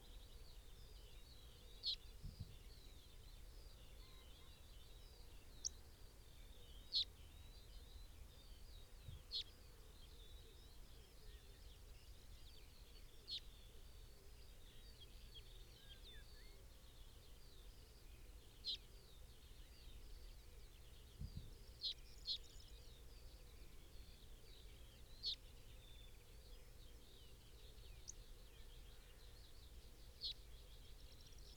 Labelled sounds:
Corn Bunting (Emberiza calandra)
- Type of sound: call